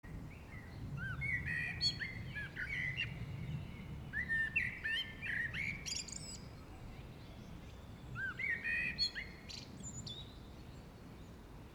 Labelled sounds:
Common Blackbird (Turdus merula)
- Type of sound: song
- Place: Naturpark Stromberg-Heuchelberg, Baden-Württemberg, Germany
- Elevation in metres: 360
- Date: 2014-03-22 18:30